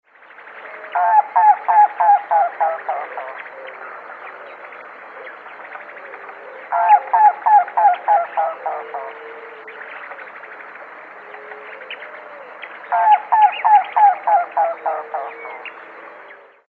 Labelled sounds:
Dark-billed Cuckoo (Coccyzus melacoryphus)
- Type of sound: song
- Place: El Relincho, Ecilda Paulier, San Jose, Uruguay
- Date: 2004-01-21